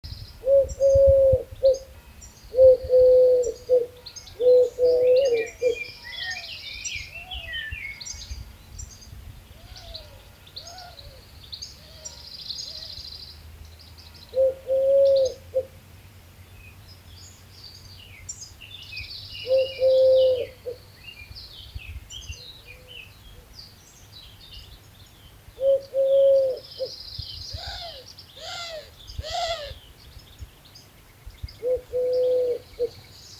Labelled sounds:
Eurasian Collared Dove (Streptopelia decaocto)
- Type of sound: song
- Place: Miranda do Douro, Miranda do Douro, Bragança, Portugal
- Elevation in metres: 650
- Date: 2018-05-26 14:00